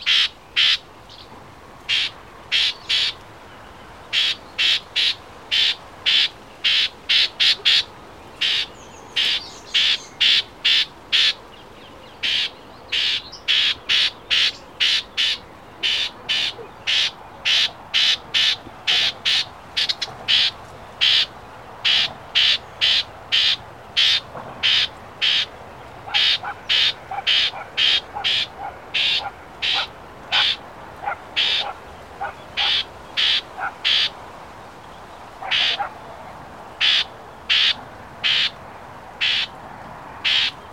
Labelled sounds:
Common Whitethroat (Curruca communis)
- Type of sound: alarm call